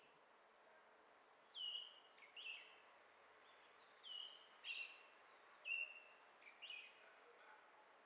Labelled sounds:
Austral Thrush (Turdus falcklandii)
- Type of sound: call, song
- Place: Lago Argentino Department, Santa Cruz Province, Argentina
- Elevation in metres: 360
- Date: 2017-12-03 10:00